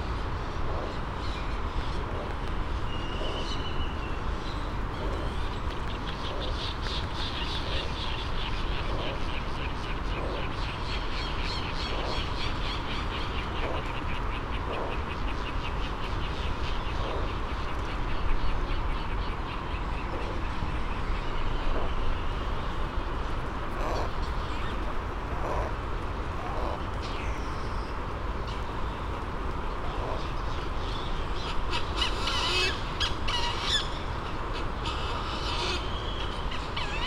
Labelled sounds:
Bonin Petrel (Pterodroma hypoleuca)